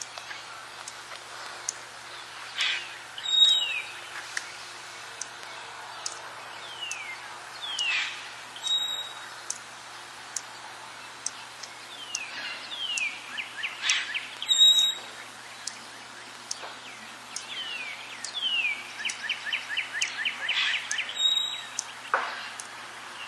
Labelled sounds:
Common Grackle (Quiscalus quiscula)
- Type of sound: song